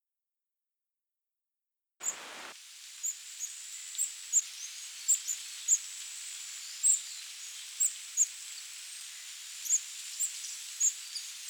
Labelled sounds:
Red-browed Finch (Neochmia temporalis)
- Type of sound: call
- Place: Diggings Rd, Eungella, Queensland, Australia
- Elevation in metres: 850
- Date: 0201-12-18 05:00
- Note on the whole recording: A small party were actively foraging on grass seeds along the forest edge. Very vocal and agile , did not allow me to get too close. A Gray Fantail was noisily swooping above their activity, presumably after small insects that were flushing off the grass. It was very misty and light conditions were not ideal at the time of recording